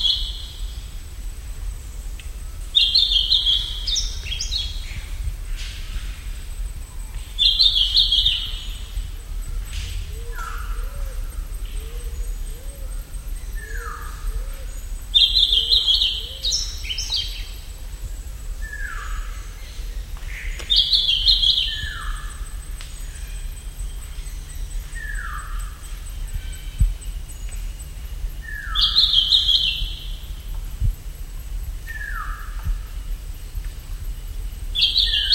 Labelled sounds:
Lemon-bellied Flyrobin (Microeca flavigaster)
- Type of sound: song